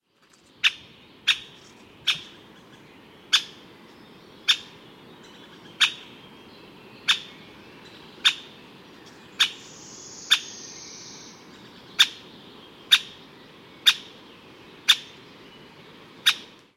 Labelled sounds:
White-backed Woodpecker (Dendrocopos leucotos)
- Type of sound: call
- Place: Biebrza East, Mońki County, Podlaskie Voivodeship, Poland
- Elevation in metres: 110
- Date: 2011-05-25 07:00